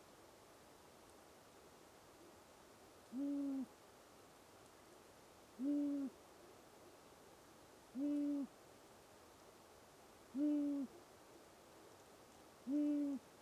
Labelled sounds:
Long-eared Owl (Asio otus)
- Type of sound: call